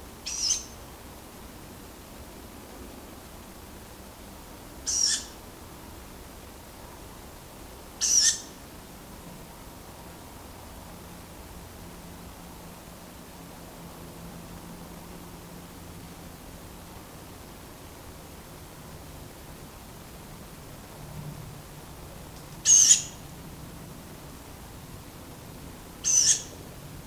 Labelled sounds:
Tawny Owl (Strix aluco)
- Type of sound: begging call